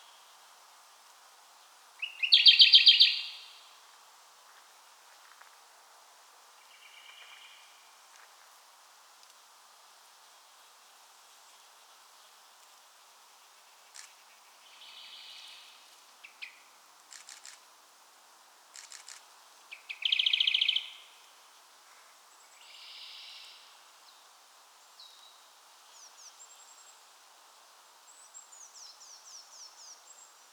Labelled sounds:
Radde's Warbler (Phylloscopus schwarzi)
- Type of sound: song